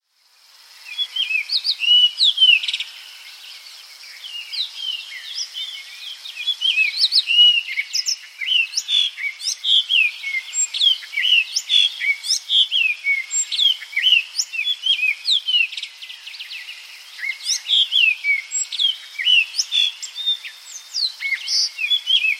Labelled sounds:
Cape Rock Thrush (Monticola rupestris)
- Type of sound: song
- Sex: male
- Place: Assegaai Trails, Grahamstown, Western District, Eastern Cape, South Africa
- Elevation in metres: 260
- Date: 2022-01-19 08:28
- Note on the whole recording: Male singing a more complex song from a treetop near a cliff face, answered by another bird